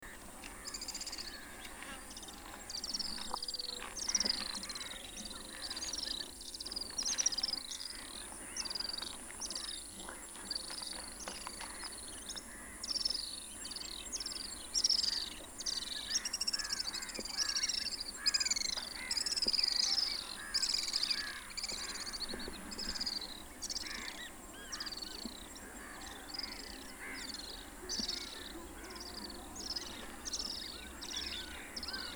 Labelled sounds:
Little Swift (Apus affinis)
- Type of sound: flight call
- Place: Dhado-Carambolim, North Goa, Goa, India
- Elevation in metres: 0
- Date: 2014-12-01 16:00
- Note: Flock of more then 200 birds